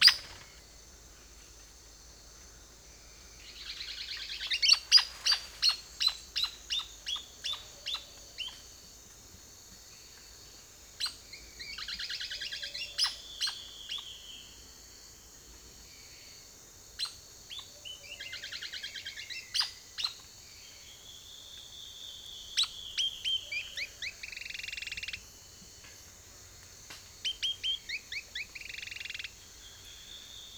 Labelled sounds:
Black-tailed Leaftosser (Sclerurus caudacutus)